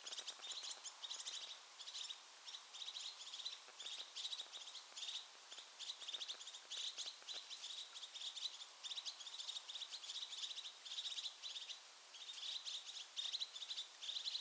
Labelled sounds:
European Crested Tit (Lophophanes cristatus)
- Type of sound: call